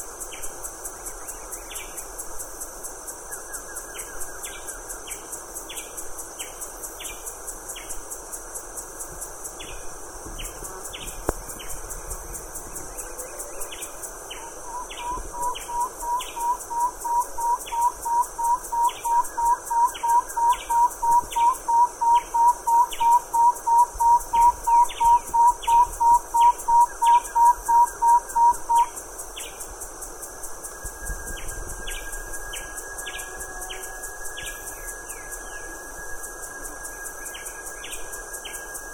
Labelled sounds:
Spotted Bamboowren (Psilorhamphus guttatus)
- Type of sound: song